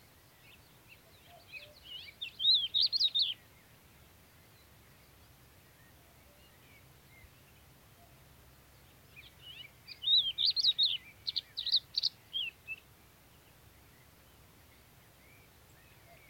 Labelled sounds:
Crested Lark (Galerida cristata)
- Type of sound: song
- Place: Vermiosa, Figueira de Castelo Rodrigo, Guarda, Portugal
- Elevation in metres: 700
- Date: 2019-04-08 06:30